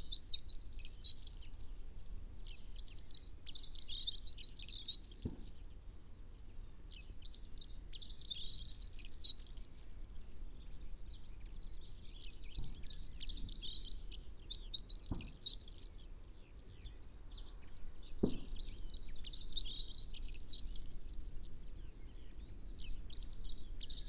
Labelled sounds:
Corn Bunting (Emberiza calandra)
- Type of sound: song